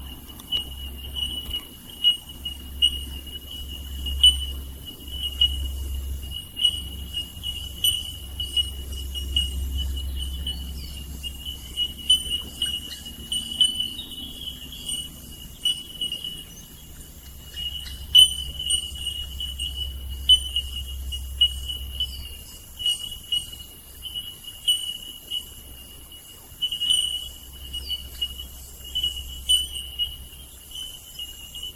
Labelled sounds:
Bell Miner (Manorina melanophrys)
- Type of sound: call
- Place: Western Outlook, Brisbane Forest Park, Australia
- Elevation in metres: 200
- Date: 2010-01-01 08:30